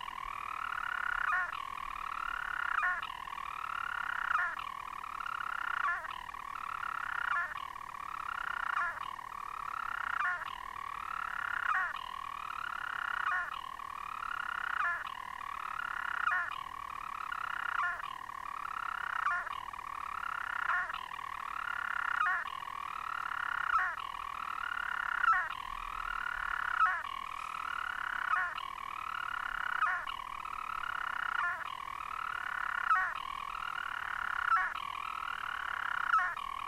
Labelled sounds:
European Storm Petrel (Hydrobates pelagicus)
- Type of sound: song